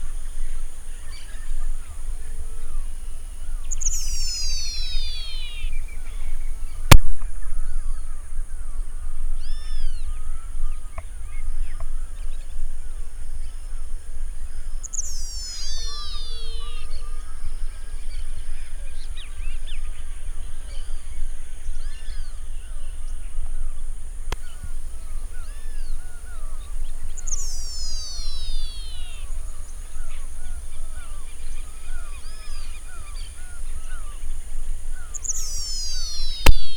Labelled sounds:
Yellowish Pipit (Anthus lutescens)